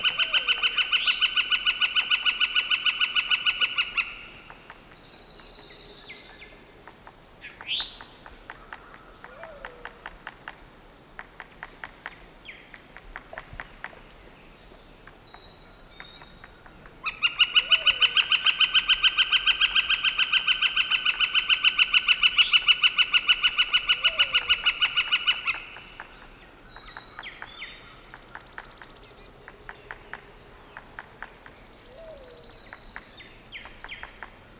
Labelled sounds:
Northern Flicker (Colaptes auratus)
- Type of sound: call
- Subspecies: auratus
- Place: Talladega National Forest, United States
- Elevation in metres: 400
- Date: 2016-02-28 08:00